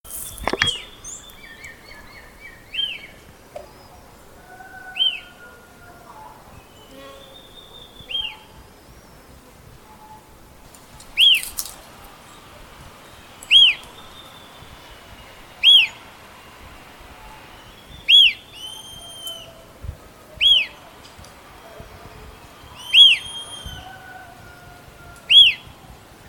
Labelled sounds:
Chilean Elaenia (Elaenia chilensis)
- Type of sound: song
- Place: Alta Floresta Eventos - Av. Samambaia Campus UFGO., Brazil
- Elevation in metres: 800
- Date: 2019-07-28 10:30